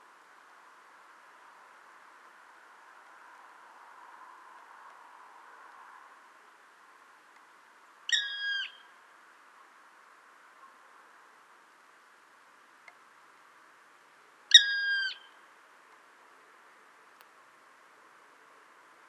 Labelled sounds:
Black Woodpecker (Dryocopus martius)
- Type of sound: song